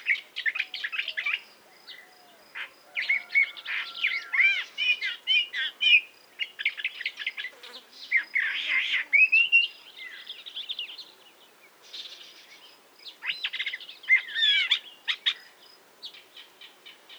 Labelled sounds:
Crissal Thrasher (Toxostoma crissale)
- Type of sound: song